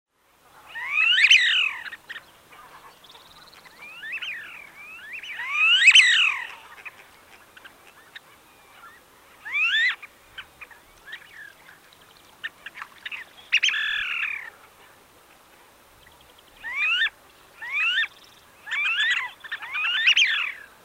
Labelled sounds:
Chiloe Wigeon (Mareca sibilatrix)
- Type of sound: call
- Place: Laguna Nimez, El Calafate, Santa Cruz, Argentina